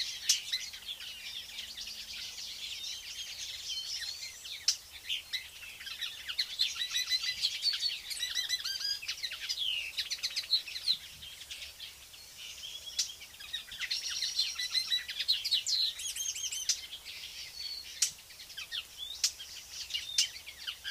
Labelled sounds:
Common Linnet (Linaria cannabina)